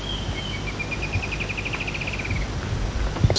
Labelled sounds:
Pygmy Antwren (Myrmotherula brachyura)
- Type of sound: song
- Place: Cocha Cashu Biological Station, Manu National Park, Peru
- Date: 2001-08-24
- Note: one burst of song. Habitat: Evergreen lowland forest, Flood plain forest. Ref: CC4A34